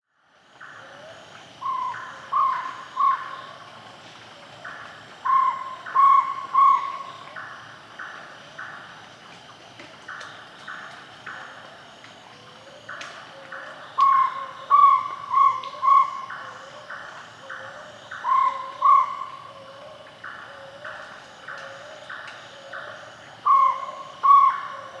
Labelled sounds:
Jungle Owlet (Glaucidium radiatum)
- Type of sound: call
- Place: Bardiya National Park, Bardiya, Lumbini Province, Nepal
- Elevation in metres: 170
- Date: 2023-02-27 05:00